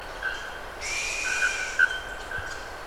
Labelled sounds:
Yellow-throated Woodpecker (Piculus flavigula)
- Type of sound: ID certainty 100%. (Archiv. tape 336 side B track 6 seq. A)